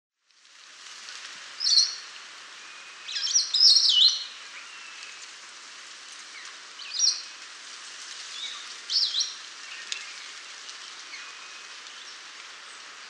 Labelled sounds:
Meyer's Parrot (Poicephalus meyeri)
- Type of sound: call
- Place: Kasanka National Park, Northern Province, Zambia
- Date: 2016-09-23 08:00